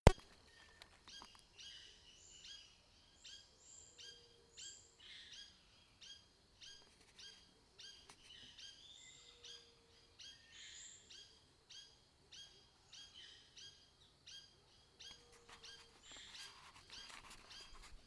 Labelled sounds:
Green Hermit (Phaethornis guy)
- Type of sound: call
- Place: Wilson Botanical Garden, Las Cruces, Puntaneras, Costa Rica
- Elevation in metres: 1000
- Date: 2019-03-06 08:30
- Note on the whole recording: Lekking call